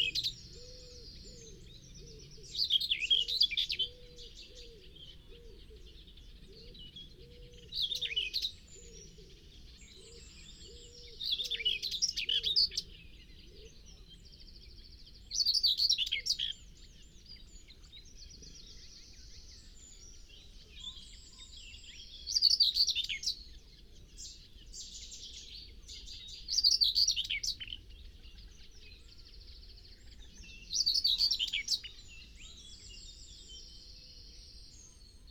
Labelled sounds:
Common Whitethroat (Curruca communis)
- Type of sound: song